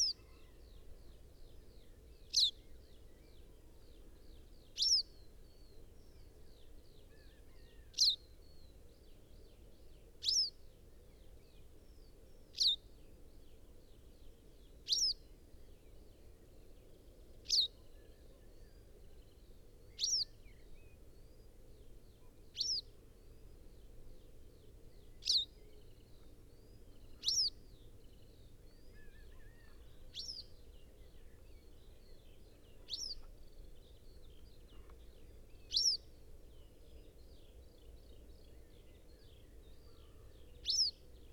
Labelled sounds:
Western Yellow Wagtail (Motacilla flava)